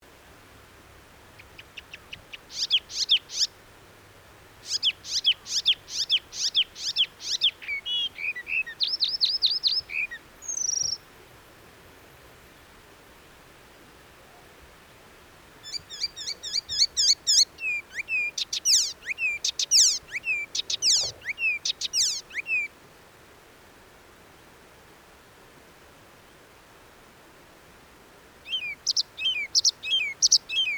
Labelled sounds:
Icterine Warbler (Hippolais icterina)
- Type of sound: song
- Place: Aberdeenshire, Scotland, United Kingdom
- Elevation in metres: 300
- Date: 2015-06-09 14:00
- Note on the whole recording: MP3 from longer series of .WAV recordings. Unpaired bird singing in scattered mature birches close to river